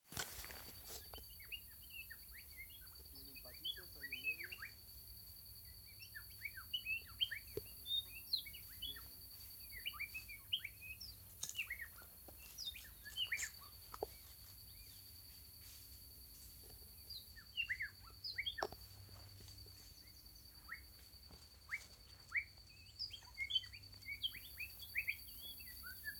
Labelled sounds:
Whiskered Wren (Pheugopedius mystacalis)
- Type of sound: song
- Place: Laguna Pedro Palo, Cundinamarca, Colombia
- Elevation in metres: 2000
- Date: 2019-08-11 09:30
- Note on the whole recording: grabación filtrada, sonido normalizado, Troglodytidae probablemente, en juncal al borde de laguna, en la parte baja cercana al suelo, canto emitido aproximadamente por 4 a 5 min